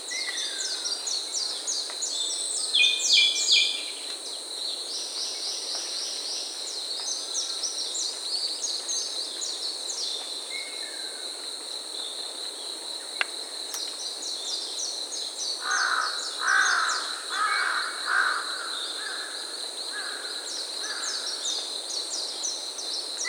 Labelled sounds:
Okinawa Robin (Larvivora namiyei)
- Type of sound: song